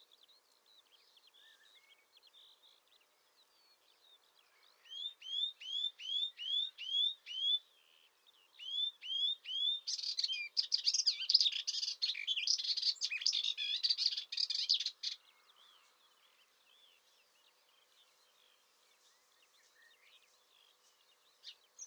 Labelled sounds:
Melodious Warbler (Hippolais polyglotta)
- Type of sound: song